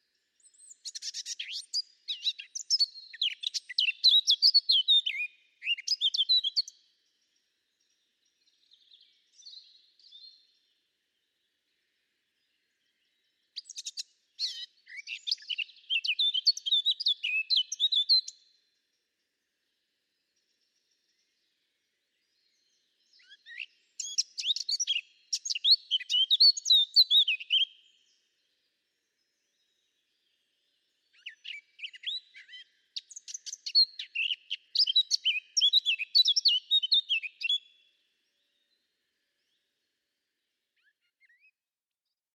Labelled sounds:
Eurasian Blackcap (Sylvia atricapilla)